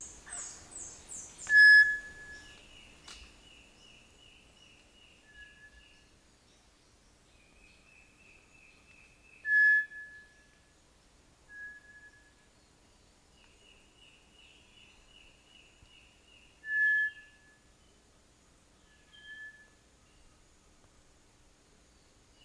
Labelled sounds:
Cinereous Tinamou (Crypturellus cinereus)
- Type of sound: song
- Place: PNN Chiribiquete, Solano, Caquetá, Colombia
- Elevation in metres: 350
- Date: 2001-02-01